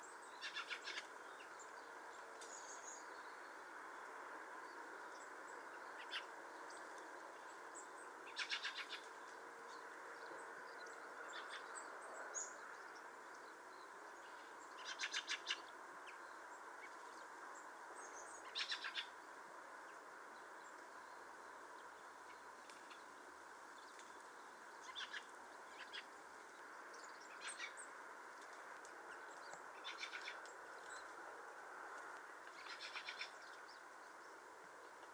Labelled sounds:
Fieldfare (Turdus pilaris)
- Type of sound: call
- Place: Hermeray, Yvelines, Île-de-France, France
- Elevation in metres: 130
- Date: 2020-10-28 07:30